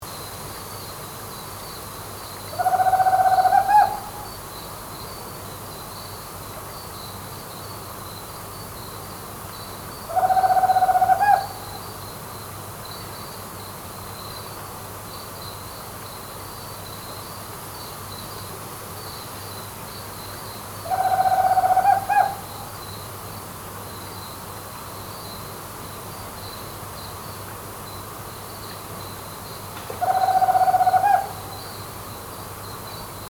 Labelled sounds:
Tropical Screech Owl (Megascops choliba)
- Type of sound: song
- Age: adult
- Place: Cabra Corral, La Viña, Salta, Argentina
- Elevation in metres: 1000
- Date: 2022-11-04 01:30
- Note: About 5m away in manicured hotel grounds